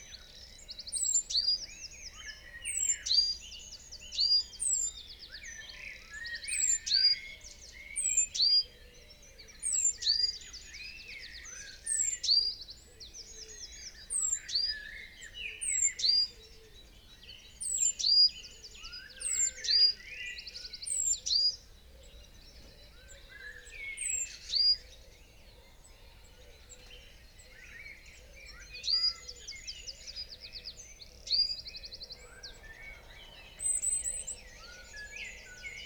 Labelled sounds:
Coal Tit (Periparus ater)
- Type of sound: call